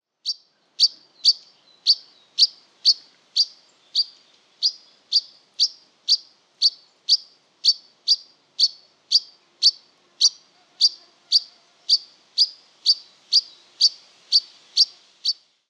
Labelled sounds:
European Pied Flycatcher (Ficedula hypoleuca)
- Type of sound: alarm call
- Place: Kåddis, Umeå, Västerbottens län, Sweden
- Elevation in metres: 60
- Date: 2023-07-12 15:00